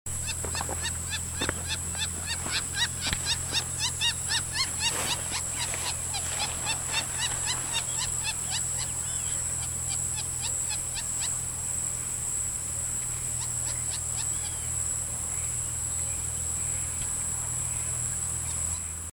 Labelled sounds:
Wattled Jacana (Jacana jacana)
- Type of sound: song
- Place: Coloso, Sucre, Montes de Maria, Colombia
- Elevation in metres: 1500
- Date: 2011-08-08 08:00